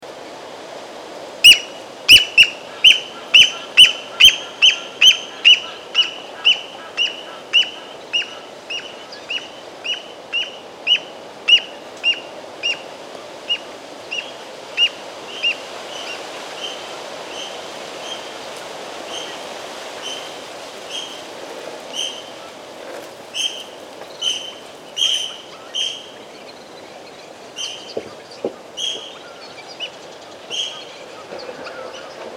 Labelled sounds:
White-crowned Lapwing (Vanellus albiceps)
- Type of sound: call
- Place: Chiredzi, Masvingo Province, Zimbabwe
- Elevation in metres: 300
- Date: 2019-12-05 15:00